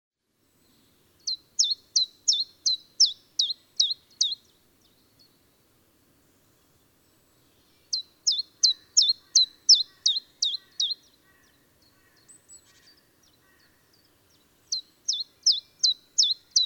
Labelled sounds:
Common Chiffchaff (Phylloscopus collybita)
- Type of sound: song
- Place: Zemst, Vlaams-Brabant, Vlaanderen, Belgium
- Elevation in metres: 10
- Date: 2019-03-22 12:30